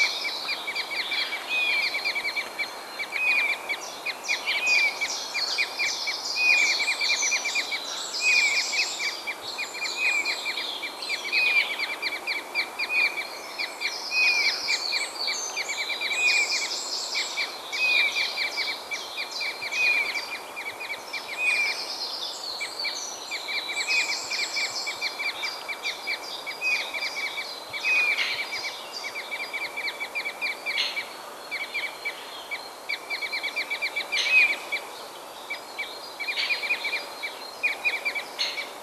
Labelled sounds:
Red Crossbill (Loxia curvirostra)
- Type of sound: call